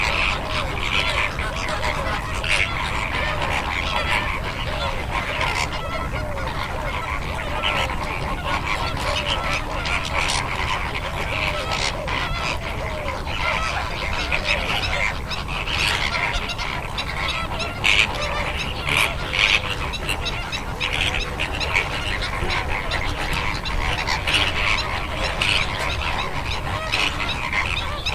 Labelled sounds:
Greater Flamingo (Phoenicopterus roseus)
- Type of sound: call
- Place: Al Wathba Wetland Reserve, United Arab Emirates
- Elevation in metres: 20
- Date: 2014-06-10 18:00
- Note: Large flock of feeding adults close by